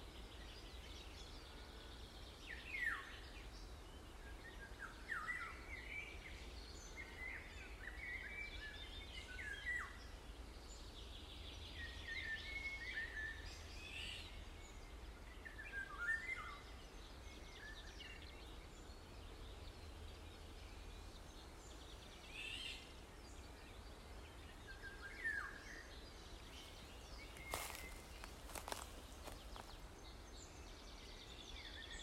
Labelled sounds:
Eurasian Golden Oriole (Oriolus oriolus)